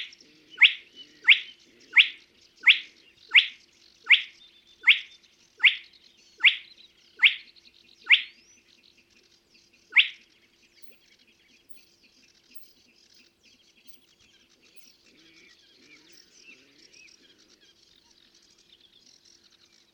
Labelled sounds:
Spotted Crake (Porzana porzana)
- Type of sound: song